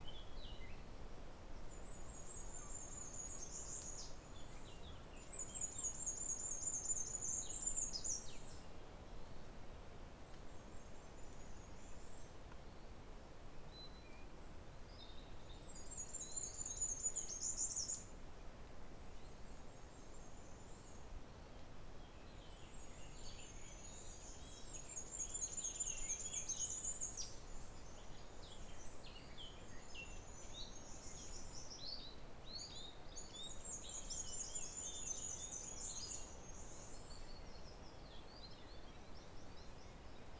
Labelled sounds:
Goldcrest (Regulus regulus)
- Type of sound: song
- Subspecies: sanctaemariae
- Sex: male
- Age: adult
- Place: Barreiro da Faneca, Vila do Porto, Azores, Portugal
- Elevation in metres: 220
- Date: 2023-04-30 14:24